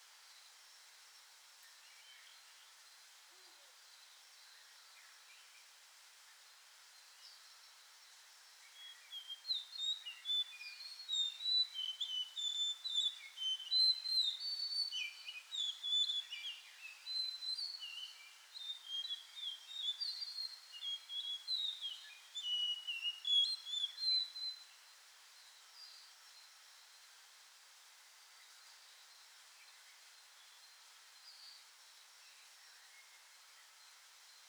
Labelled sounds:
Blue Whistling Thrush (Myophonus caeruleus)
- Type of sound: song